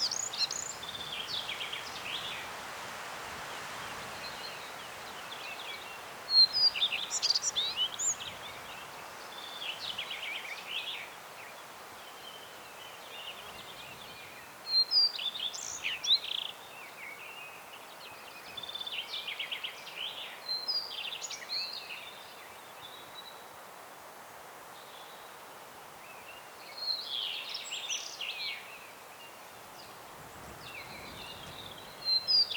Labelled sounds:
Common Redstart (Phoenicurus phoenicurus)
- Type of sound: song